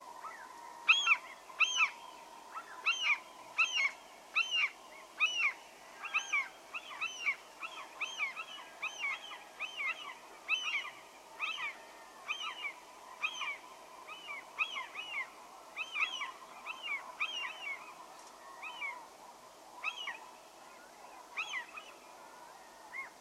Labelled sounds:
Common Gull (Larus canus)
- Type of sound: song
- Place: Straumsbukta SNI, Norway
- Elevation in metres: 15
- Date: 2013-04-14 09:00
- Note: Telinga PIP Stereo and Zoom H4n on all night Bird flying. This is a duplicate of XC150118